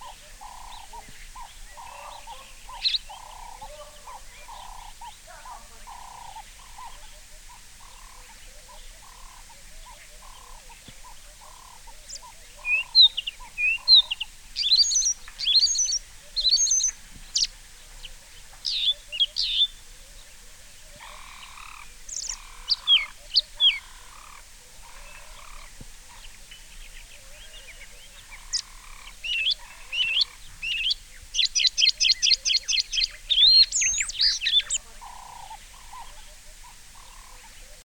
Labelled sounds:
Kalahari Scrub Robin (Cercotrichas paena)
- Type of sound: song